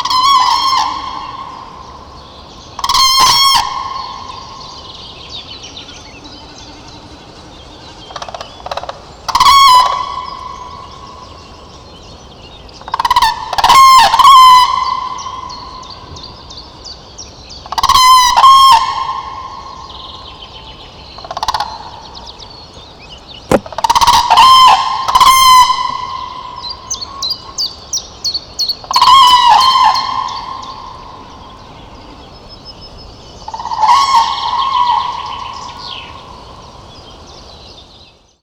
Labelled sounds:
Common Crane (Grus grus)
- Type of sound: call